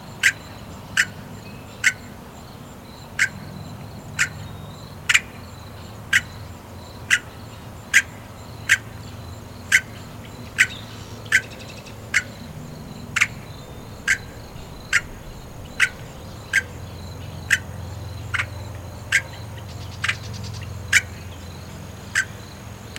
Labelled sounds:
Yellow-headed Blackbird (Xanthocephalus xanthocephalus)
- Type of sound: call